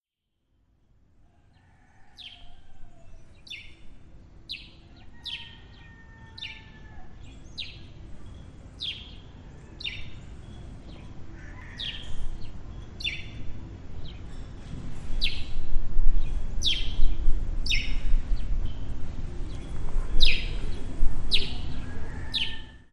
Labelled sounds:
Northern Grey-headed Sparrow (Passer griseus)
- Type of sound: call
- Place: Kolwezi, Kolwezi, Katanga, Congo (Democratic Republic)
- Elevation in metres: 1500
- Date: 2017-11-09 07:30
- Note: Two birds perched on a power line. Rural/residential area, with scrub and garden vegetation. Sex unknown. Recording modified to cur some background noise and amplified. No other changes